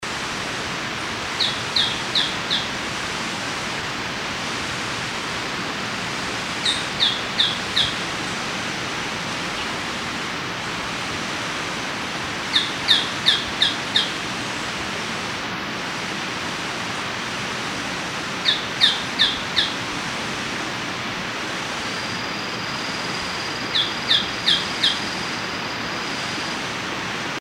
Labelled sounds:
Western Woodhaunter (Automolus virgatus)
- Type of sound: song
- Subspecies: assimilis
- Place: El Oro: Reserva Buenaventura 9 km WNW Piñas, Ecuador
- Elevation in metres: 500
- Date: 2008-01-18
- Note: Photographed. Humid secondary forest